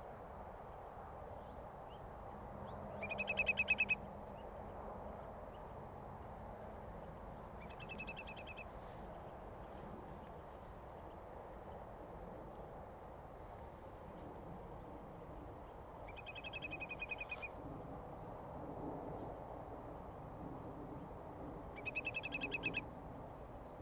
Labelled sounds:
Eurasian Whimbrel (Numenius phaeopus)
- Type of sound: flight call